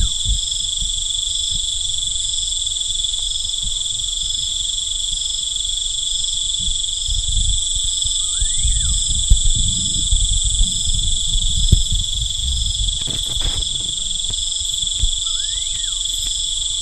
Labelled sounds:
Pauraque (Nyctidromus albicollis)
- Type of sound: song